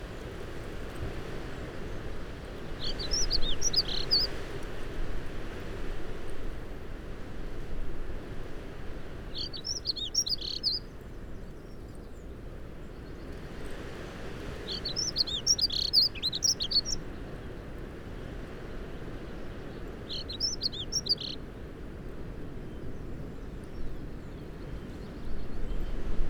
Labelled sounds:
Dunnock (Prunella modularis)
- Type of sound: song
- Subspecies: occidentalis
- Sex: male
- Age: adult
- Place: Ryedale District (near West Lutton), North Yorkshire, England, United Kingdom
- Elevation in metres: 100
- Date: 2021-03-29 07:59